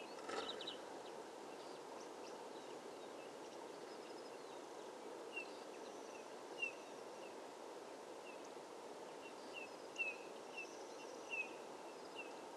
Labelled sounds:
Eurasian Bullfinch (Pyrrhula pyrrhula)